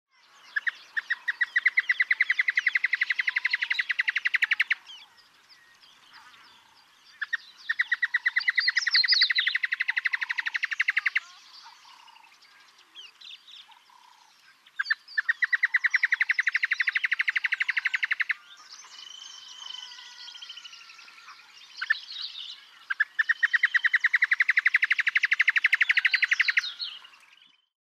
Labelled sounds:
Banded Parisoma (Curruca boehmi)
- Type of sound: song
- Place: Engikaret Lark plains woodland edge, Arusha, Tanzania
- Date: 2019-10-30 10:30